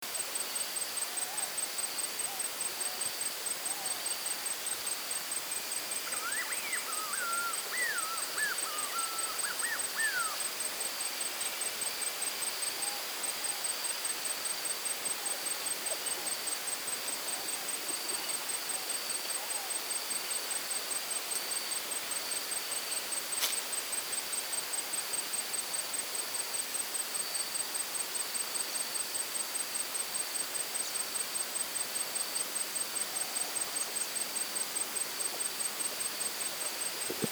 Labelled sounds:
Ashy-headed Green Pigeon (Treron phayrei)
- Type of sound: call
- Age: adult
- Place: Hkamti (near Minsin), Hkamti, Sagaing Region, Myanmar
- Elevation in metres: 160
- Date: 2012-02-27 13:30